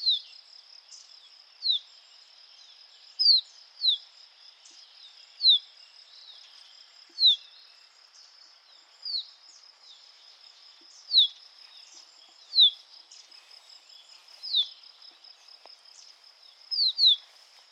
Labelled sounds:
Iberian Chiffchaff (Phylloscopus ibericus)
- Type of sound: call